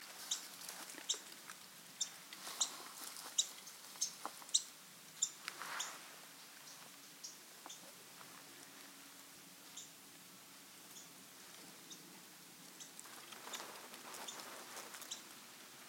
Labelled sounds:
Audubon's Warbler (Setophaga auduboni)
- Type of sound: call
- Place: Bill Williams River NWR, Arizona, United States
- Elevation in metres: 150
- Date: 2013-01-05 16:00
- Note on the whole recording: One individual among a flock of Audubon's Warblers giving an unusual squeaky call. The vocalizing bird, confirmed by watching it vocalize several times, was a typical-looking Audubon's Warbler. The recording is edited for brevity and to highlight the focal bird, but I left in several calls of typical Audubon's Warblers. It called spontaneously at first, then responded vigorously to pishing